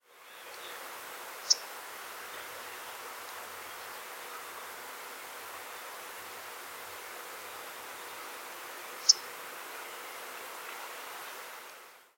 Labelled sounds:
Audubon's Warbler (Setophaga auduboni)
- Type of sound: call
- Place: Logan, Cache County, Utah, United States
- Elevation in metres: 1400
- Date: 2012-12-15 15:58
- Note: More Info